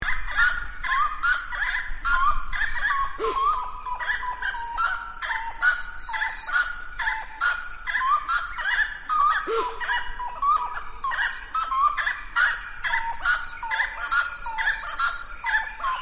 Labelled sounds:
Grey-cowled Wood Rail (Aramides cajaneus)
- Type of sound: song, chorus
- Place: Reserva Ecológica de Guapi Açu (REGUA), RJ, Brazil
- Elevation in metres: 30
- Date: 2011-11-12 05:00